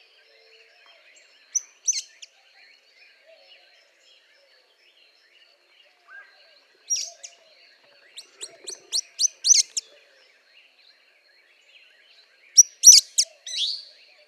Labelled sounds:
Sulphur-bellied Flycatcher (Myiodynastes luteiventris)
- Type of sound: call